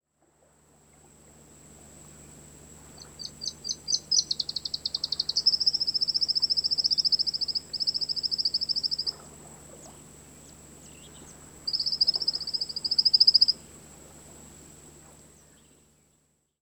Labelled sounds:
Plain Prinia (Prinia inornata)
- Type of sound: call
- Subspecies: extensicauda
- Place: Jiuduansha Wetland National Nature Reserve, Shanghai, China
- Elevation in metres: 0
- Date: 2023-09-07 07:22